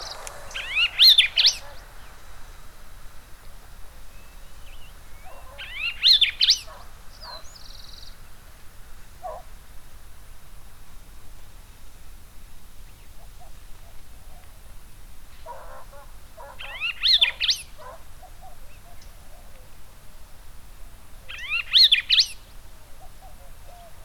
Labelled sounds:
Slaty Vireo (Vireo brevipennis)
- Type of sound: song
- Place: Garbage gulch along Highway 175, Oaxaca, Mexico
- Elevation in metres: 1500
- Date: 2001-03-22 08:00
- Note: ID certainty 100%. (Archiv. tape 126 side A track 33 seq. A)